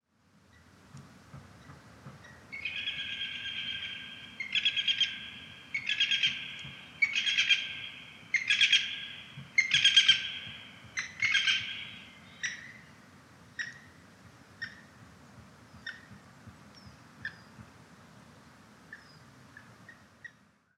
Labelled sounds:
Grey-headed Woodpecker (Picus canus)
- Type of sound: call, flight call
- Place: Sönnerstgrundet, Umeå, Västerbottens län, Sweden
- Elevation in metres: 0
- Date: 2023-10-26 12:00
- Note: SNR 49dB (ISO/ITU)